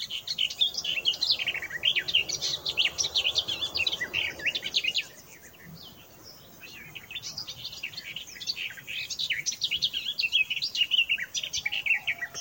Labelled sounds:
Garden Warbler (Sylvia borin)
- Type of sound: song